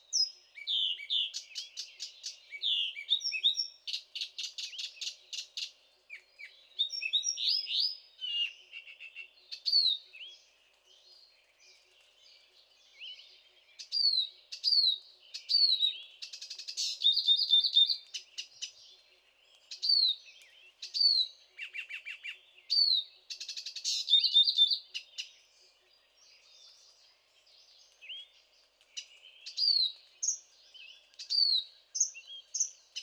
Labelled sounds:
Blyth's Reed Warbler (Acrocephalus dumetorum)
- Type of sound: song